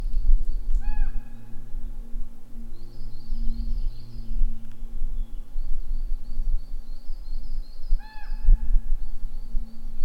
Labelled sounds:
Northern Raven (Corvus corax)
- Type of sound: begging call
- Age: juvenile
- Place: Kanaren, Völkermarkt, Kärnten, Austria
- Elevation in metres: 500
- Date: 2020-06-01 13:35